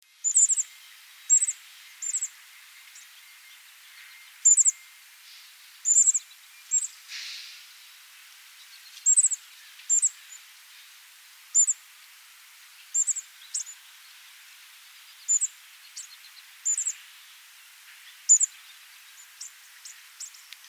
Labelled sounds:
American Bushtit (Psaltriparus minimus)
- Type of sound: call
- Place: Willamette Bluff, North Portland, Multnomah County, Oregon, United States
- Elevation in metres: 50
- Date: 2019-01-04 11:46